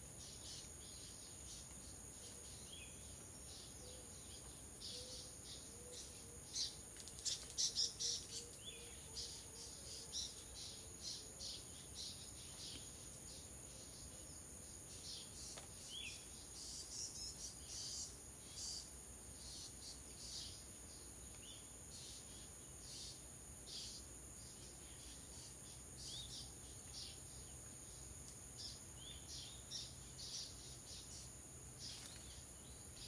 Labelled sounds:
Rota White-eye (Zosterops rotensis)